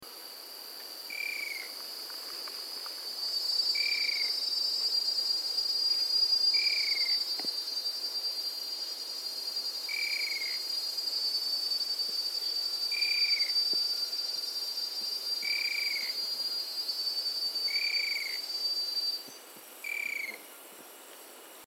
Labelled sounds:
White-bellied Pygmy Tyrant (Myiornis albiventris)
- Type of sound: song
- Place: Along road Puerto Ocopa to Atalaya, Junín, Peru
- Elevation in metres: 1200
- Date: 2013-09-25 11:22
- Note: Great! After playback started singing more frequently. High-pass filtered 300Hz, volume up